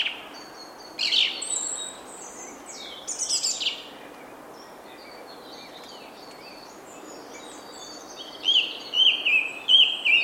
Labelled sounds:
Song Thrush (Turdus philomelos)
- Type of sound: song